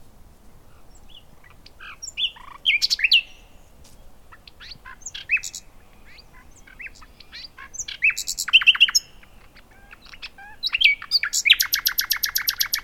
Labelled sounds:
Common Nightingale (Luscinia megarhynchos)
- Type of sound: song